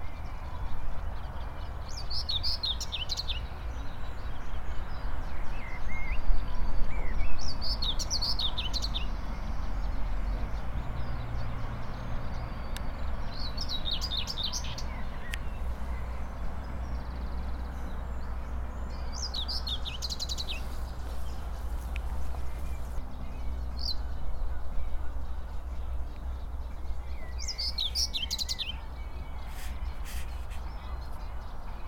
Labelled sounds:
Common Whitethroat (Curruca communis)